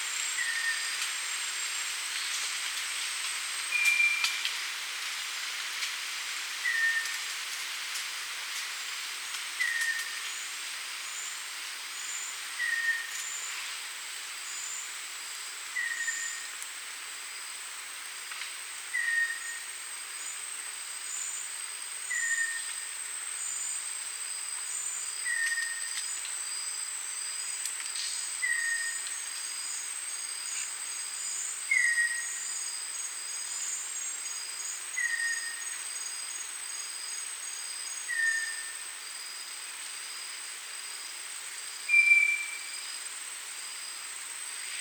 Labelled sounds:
Southern Nightingale-Wren (Microcerculus marginatus)
- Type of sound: song